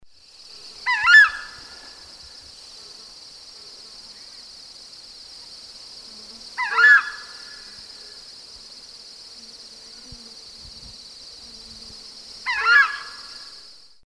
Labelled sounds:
Southern Screamer (Chauna torquata)
- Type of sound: song
- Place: Acambuco, Tartagal, Salta, Argentina
- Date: 2005-09-30